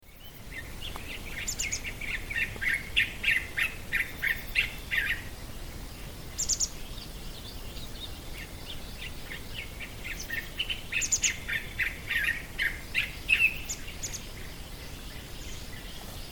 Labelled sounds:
Yellow-whiskered Greenbul (Eurillas latirostris)
- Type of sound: song
- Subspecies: latirostris
- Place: Kibira Forest NP (Teza), Burundi
- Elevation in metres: 2210
- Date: 2011-02-06 08:00